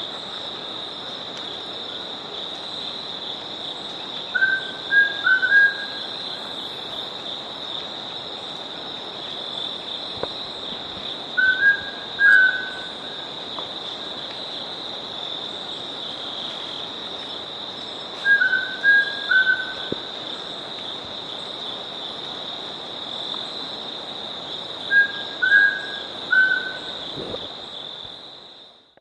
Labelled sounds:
Mountain Scops Owl (Otus spilocephalus)
- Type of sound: song